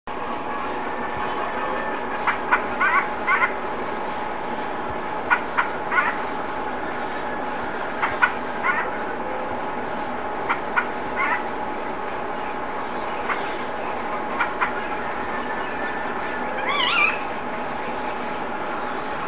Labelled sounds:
Spectacled Thrush (Turdus nudigenis)
- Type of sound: call